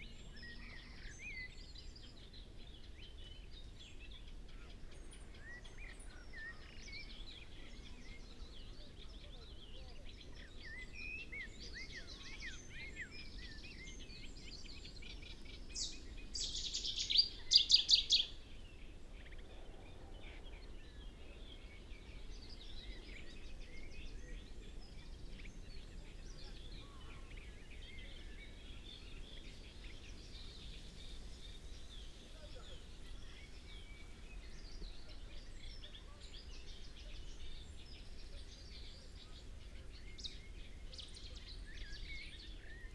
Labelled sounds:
Cetti's Warbler (Cettia cetti)
- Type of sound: song